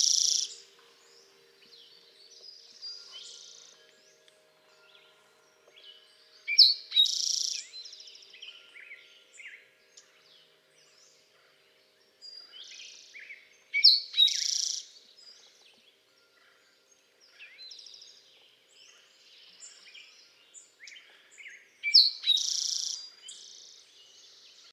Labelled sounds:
Spotted Towhee (Pipilo maculatus)
- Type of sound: song